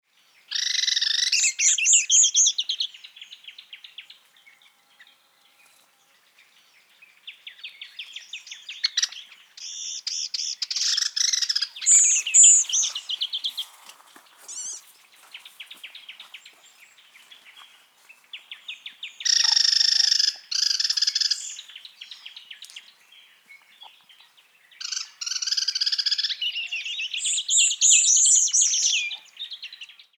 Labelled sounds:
Thamnornis (Thamnornis chloropetoides)
- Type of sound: song
- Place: Ifaty, Moosa park, Madagascar
- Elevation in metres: 10
- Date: 2019-08-05